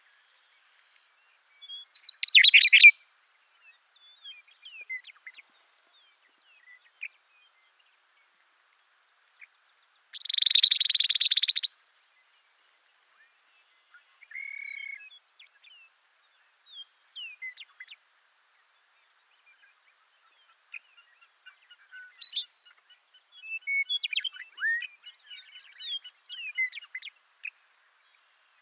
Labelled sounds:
Western Meadowlark (Sturnella neglecta)